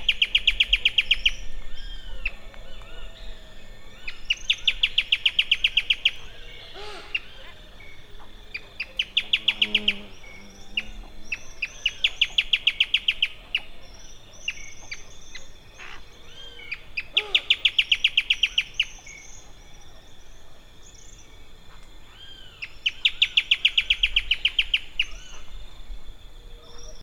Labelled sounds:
Band-tailed Hornero (Furnarius figulus)
- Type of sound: dawn song